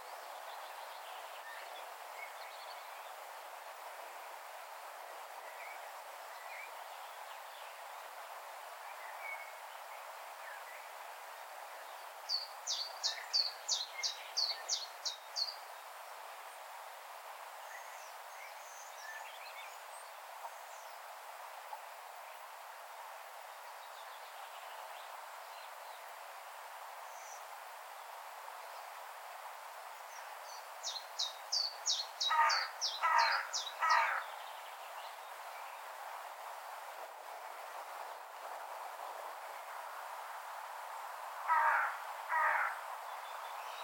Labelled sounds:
Common Chiffchaff (Phylloscopus collybita)
- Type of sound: song